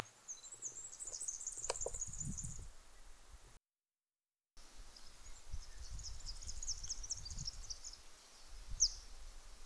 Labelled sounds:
Superb Fairywren (Malurus cyaneus)
- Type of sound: song
- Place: Warramate Hills Nature Conservation Researve, Australia
- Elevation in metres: 120
- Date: 2024-01-27 16:00